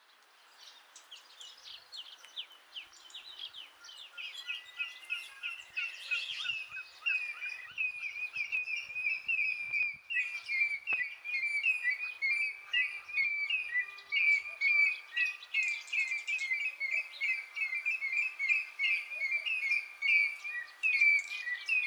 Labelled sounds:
African Grey Hornbill (Lophoceros nasutus)
- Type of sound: song
- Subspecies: nasutus
- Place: Technopôle, Dakar, Senegal
- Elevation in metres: 0
- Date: 2017-02-26 09:00